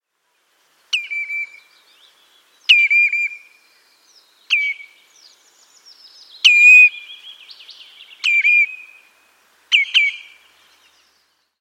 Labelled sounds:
Common Redshank (Tringa totanus)
- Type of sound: song
- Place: Risoyhamn, Norway
- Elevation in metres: 10
- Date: 2016-05-29 12:00